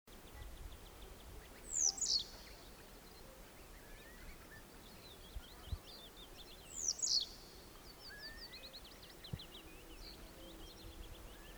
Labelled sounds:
Western Yellow Wagtail (Motacilla flava)
- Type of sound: song
- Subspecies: thunbergi
- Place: Muddus NP, Lule Lappmark, Sweden
- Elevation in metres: 400
- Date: 2010-06-18 15:00